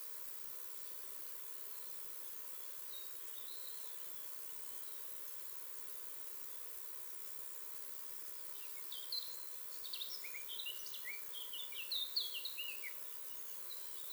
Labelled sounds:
Eurasian Blackcap (Sylvia atricapilla)
- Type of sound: song